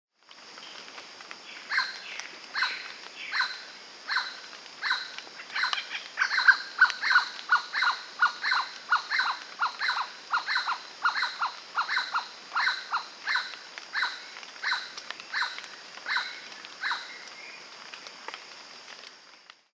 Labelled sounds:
Rufous-bellied Kookaburra (Dacelo gaudichaud)
- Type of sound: call
- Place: Binai River, West Sepik Province, Papua New Guinea
- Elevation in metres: 570
- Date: 2010-02-21 08:20